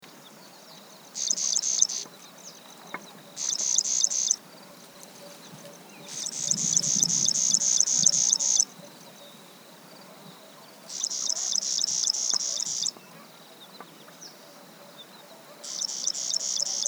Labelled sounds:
Delicate Prinia (Prinia lepida)
- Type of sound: song
- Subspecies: lepida
- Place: West of Chhari Lake, Kutch, Gujarat (1), India
- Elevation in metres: 180
- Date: 2013-01-30 16:35
- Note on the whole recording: Same bird as on XC149603, calling in a very small patch of dense tall reedy vegetation close to the lake